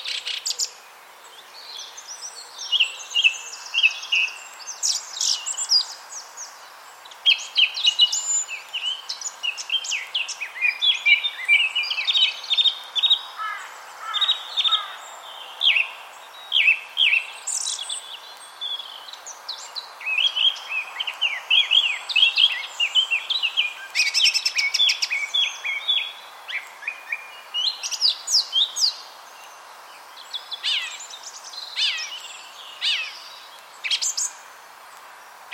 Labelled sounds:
Song Thrush (Turdus philomelos)
- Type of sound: song